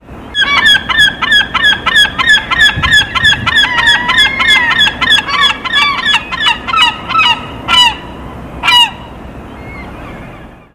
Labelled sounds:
American Herring Gull (Larus smithsonianus)
- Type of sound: alarm call, call
- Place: Franklin Towers (near Portland), Cumberland, Maine, United States
- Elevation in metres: 0
- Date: 2013-09-09 10:00